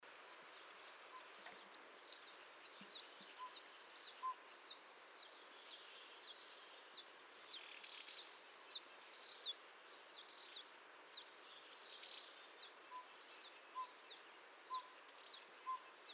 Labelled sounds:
Northern Pygmy Owl (Glaucidium californicum)
- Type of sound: song
- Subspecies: pinicola
- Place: Heliograph Peak, Pinaleno Mtns, Graham County, Arizona, United States
- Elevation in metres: 2700
- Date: 2015-06-04 06:22
- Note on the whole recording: 1st recording; Rose Ann had whistled it closer before I got there, so it is delayed response to playback; I suspect it is the same bird as I recorded naturally at dawn; species/subspecies uncertain: Phillips et al. 1964 map these mountains as "gnoma?"; to me this sounds more like pinicola/californicum, but I am not expert (is it tempo or speed that matters?). This area is a biogeographic mix